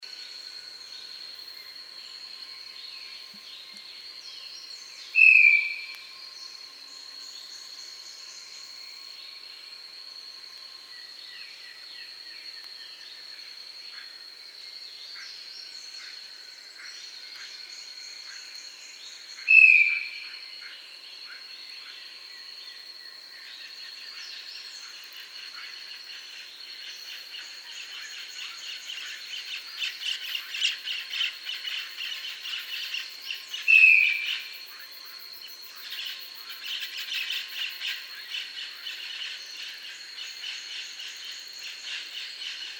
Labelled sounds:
Brown Tinamou (Crypturellus obsoletus)
- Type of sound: call
- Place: PP Cruce Caballero, Misiones, Argentina
- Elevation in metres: 600
- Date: 2002-11-21 05:57